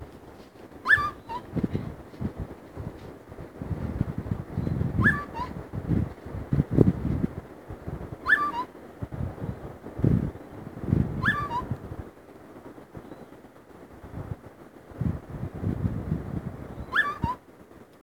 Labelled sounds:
Southern Boubou (Laniarius ferrugineus)
- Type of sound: song
- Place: Addo Elephant National Park, Western District, Eastern Cape, South Africa
- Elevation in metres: 220
- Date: 2014-07-26 07:00